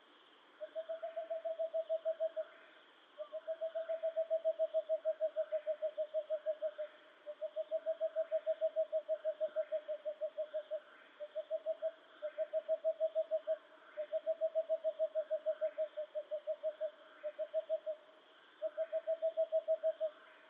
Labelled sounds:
Whiskered Screech Owl (Megascops trichopsis)
- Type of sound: song